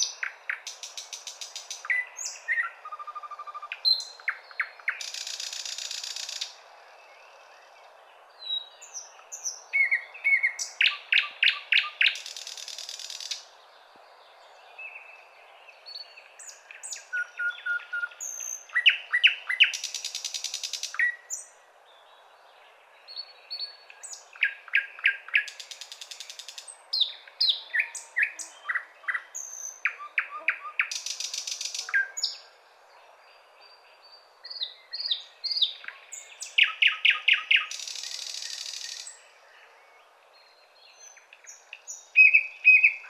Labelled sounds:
Thrush Nightingale (Luscinia luscinia)
- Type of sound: song